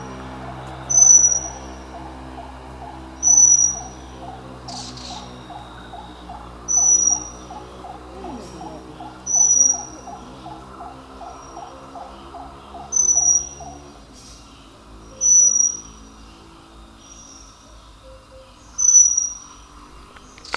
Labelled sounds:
Pygmy Cupwing (Pnoepyga pusilla)
- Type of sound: call
- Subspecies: rufa
- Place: Mt Ijen, Indonesia
- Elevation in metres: 1650
- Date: 2016-09-02 15:30